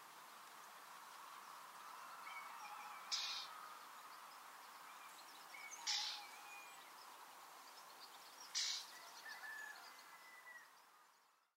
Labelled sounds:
Eurasian Reed Warbler (Acrocephalus scirpaceus)
- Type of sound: call